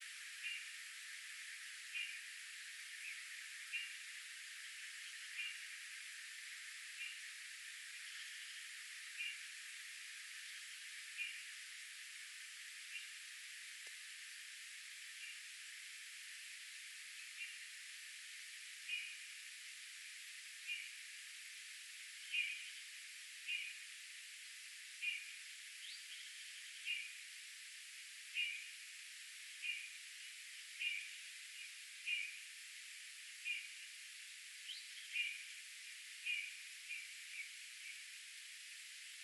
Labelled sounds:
Eurasian Bullfinch (Pyrrhula pyrrhula)
- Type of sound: call
- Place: Siebentischwald, Augsburg, Bavarian Swabia, Bavaria, Germany
- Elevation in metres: 500
- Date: 2015-01-23 07:30
- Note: -- "spp. pyrrhula" -- 'trompet calls' in mixed forest - sound was trapped - For all improvement suggestions of this Bird I would be obliged!